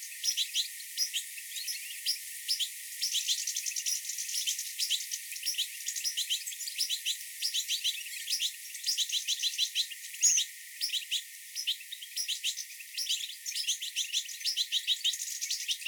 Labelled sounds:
European Goldfinch (Carduelis carduelis)
- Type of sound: call